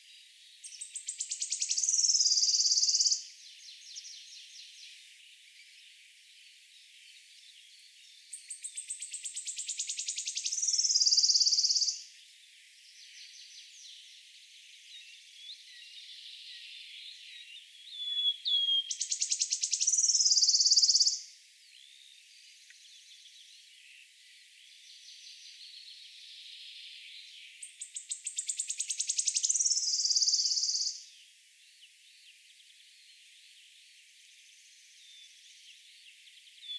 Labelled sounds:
Wood Warbler (Phylloscopus sibilatrix)
- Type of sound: song
- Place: Gmina Goniądz (near Płochowo), moniecki, podlaskie, Poland
- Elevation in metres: 110
- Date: 2019-06-03 05:00